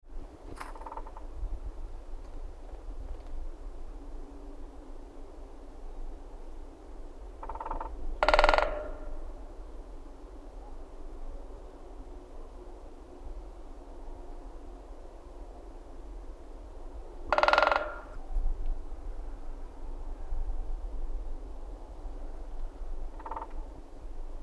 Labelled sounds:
Great Spotted Woodpecker (Dendrocopos major)
- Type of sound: aggression call, call, drumming
- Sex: female, male
- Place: Gmina Lipowiec Kościelny (near Cegielnia Lewicka), mławski, mazowieckie, Poland
- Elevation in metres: 160
- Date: 2017-01-31 11:00
- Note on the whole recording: Recordings (XC351729, XC351730, XC351731, XC352238, XC352369, XC352430, XC352433,XC352434, XC352436, XC352438, XC352439, XC354837, XC354838, XC354839, XC354840, XC354841, XC354842, XC354843) made in the winter territory of Great Spotted Woodpecker pair. Centre of the territory is a group of eight poplars in a coniferous forest (pine and larch) with addition of birches and willows. In poplars two hollows can be found. One male and two-three femals are observed in the territory. One of the females is a territorial female, she is accepted by the male (drumming and defending territory together). 00:00 - Intruder female drums on a thin, dry poplar branch. Territorial female arrives immediately and drums (at 00:08.1) on a dry, broken branch which is most often used by the pair. 0:47.3 – territorial female drives away the intruder. The male joins the chase and together they drive the intruder far away